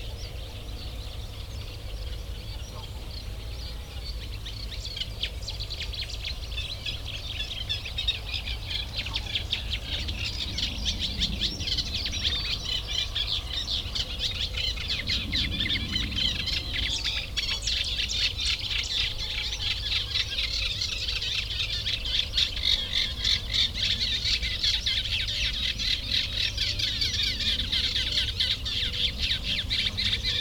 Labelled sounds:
Eurasian Reed Warbler (Acrocephalus scirpaceus)
- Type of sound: song